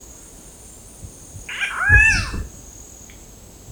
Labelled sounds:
Guianan Cock-of-the-rock (Rupicola rupicola)
- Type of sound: display
- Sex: male
- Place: Presidente Figueiredo, Amazonas, Brazil
- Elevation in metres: 100
- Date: 2018-04-07 16:00
- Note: Interaction between males in an arena